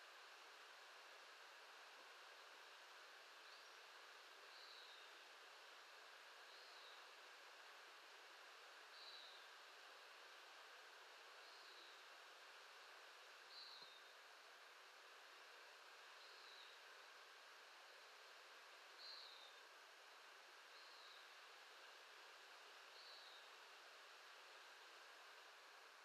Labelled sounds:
Eared Quetzal (Euptilotis neoxenus)